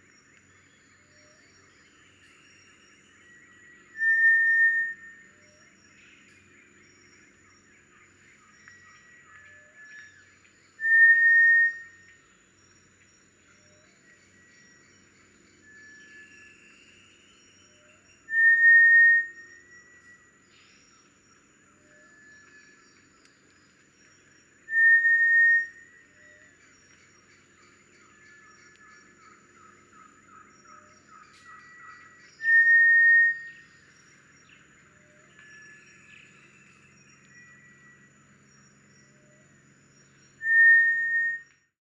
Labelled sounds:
Cinereous Tinamou (Crypturellus cinereus)
- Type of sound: song